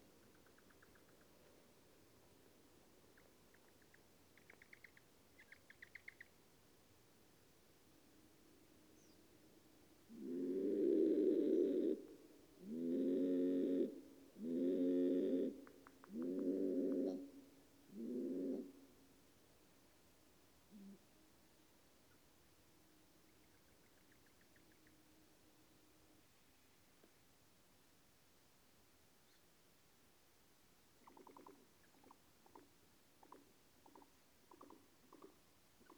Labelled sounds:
Great Grey Owl (Strix nebulosa)
- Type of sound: alarm call, begging call
- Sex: female
- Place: Västra Götalands län, Sweden
- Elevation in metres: 90
- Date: 2017-05-18 00:33
- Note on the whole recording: Begging call of nestlings, alarm call female, begging/contact call female